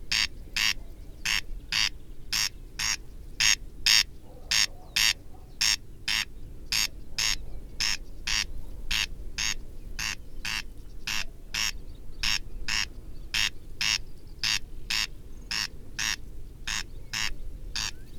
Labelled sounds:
Corn Crake (Crex crex)
- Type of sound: song